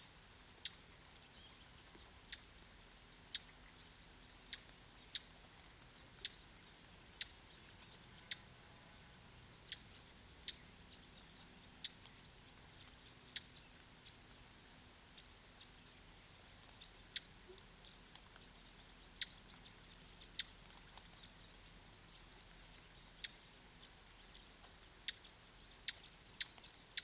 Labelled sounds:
Lesser Whitethroat (Curruca curruca)
- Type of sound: call